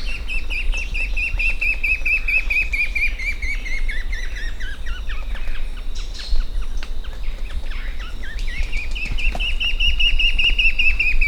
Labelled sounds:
Lesser Woodcreeper (Xiphorhynchus fuscus)
- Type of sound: song
- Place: Macarani, Bahia, Brazil
- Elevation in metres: 320
- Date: 2016-09-23 12:00